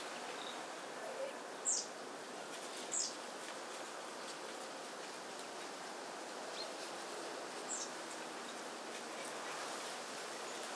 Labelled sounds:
Long-tailed Tit (Aegithalos caudatus)
- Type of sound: call